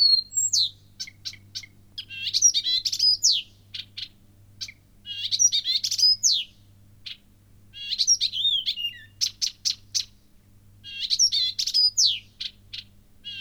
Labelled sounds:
Blyth's Reed Warbler (Acrocephalus dumetorum)